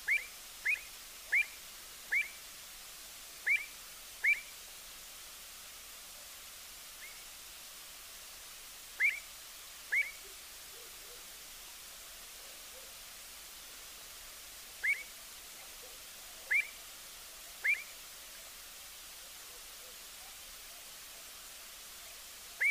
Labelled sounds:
Pied Avocet (Recurvirostra avosetta)